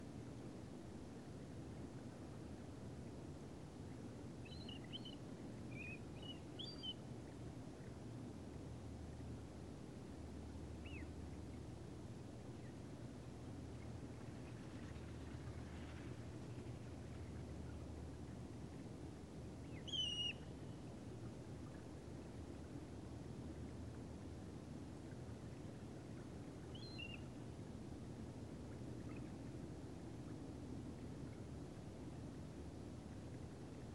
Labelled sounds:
Grey Plover (Pluvialis squatarola)
- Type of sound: nocturnal flight call, screech
- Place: Ballyvoge, Cork, County Cork, Ireland
- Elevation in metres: 50
- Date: 2022-03-01 03:00